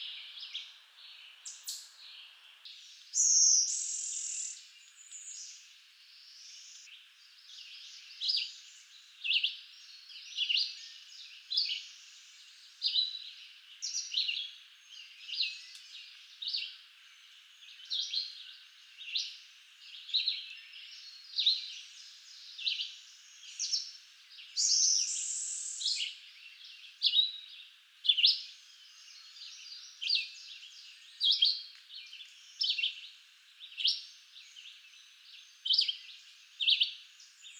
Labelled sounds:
Blue-winged Warbler (Vermivora cyanoptera)
- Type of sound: song